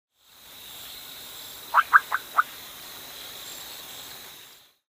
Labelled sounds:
Common Poorwill (Phalaenoptilus nuttallii)
- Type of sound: flight call
- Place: Otay Lakes, San Diego Co., California, United States
- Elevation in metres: 140
- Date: 2020-07-12 04:56
- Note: faint calls as it flew nearby